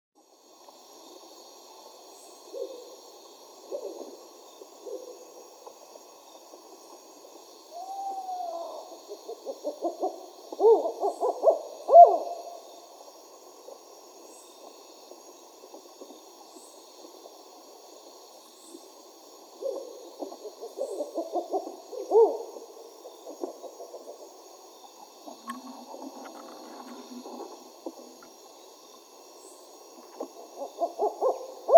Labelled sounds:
Black-and-white Owl (Strix nigrolineata)
- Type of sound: song
- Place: San Julian, Sonsonate, El Salvador
- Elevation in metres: 500
- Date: 2013-05-04 22:00
- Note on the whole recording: There are two owls vocalazing (Strix nigrolineata and Strix virgata) and they were in the same tree. The times in the recording has not been modified, the recording was just amplified. The recording was made close to the natural reserve called El Balsamar in Cuisnahuat, Sonsonate, El Salvador